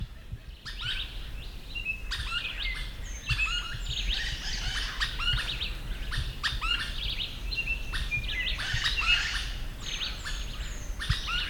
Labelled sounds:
White-eyed Foliage-gleaner (Automolus leucophthalmus)
- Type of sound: call
- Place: PP Urugua-i, Misiones, Argentina
- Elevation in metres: 320
- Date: 2018-12-03 06:30